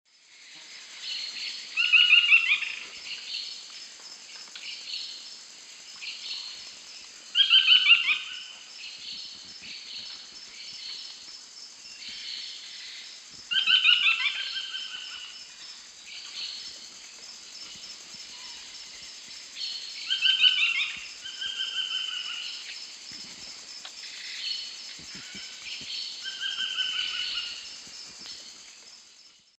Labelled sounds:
Buff-throated Foliage-gleaner (Automolus ochrolaemus)
- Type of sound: song
- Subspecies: turdinus
- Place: Sucumbíos: Imuyacocha (Lagartococha), Ecuador
- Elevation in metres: 190